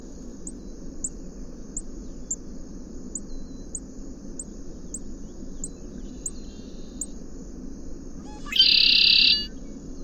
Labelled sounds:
Red-winged Blackbird (Agelaius phoeniceus)
- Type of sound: call, song
- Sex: male
- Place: Minatitlan, refineria de SAnta Alejandrina, Veracruz, Mexico
- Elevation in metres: 40
- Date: 2015-07-14 09:00
- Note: high pitch calls and one song